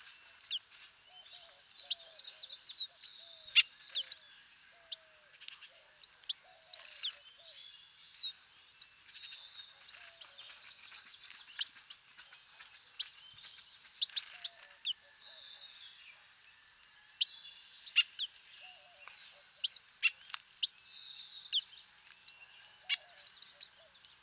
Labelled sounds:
Elegant Euphonia (Chlorophonia elegantissima)
- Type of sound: call